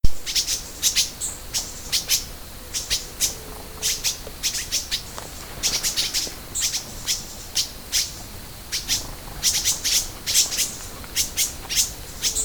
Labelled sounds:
Grey-throated Warbling Finch (Microspingus cabanisi)
- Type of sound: call
- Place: Parque Estadual da Serra Furada, Orleans, Santa Catarina, Brazil
- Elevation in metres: 420
- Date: 2015-06-06 08:00